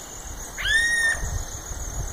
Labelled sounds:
Smooth-billed Ani (Crotophaga ani)
- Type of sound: call
- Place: Bombinhas, Bombinhas, Santa Catarina, Brazil
- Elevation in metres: 10
- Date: 2017-11-20 09:30